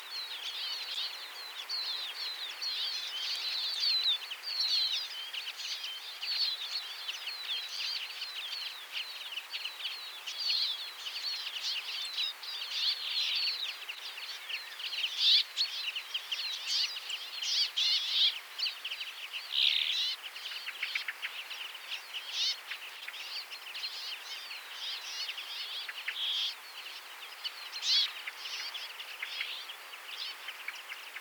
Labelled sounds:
Brambling (Fringilla montifringilla)
- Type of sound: flight call, song
- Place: Armorique Natural Regional Park (near Ouessant), Finistère, Bretagne, France
- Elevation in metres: 30
- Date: 2021-11-11 08:00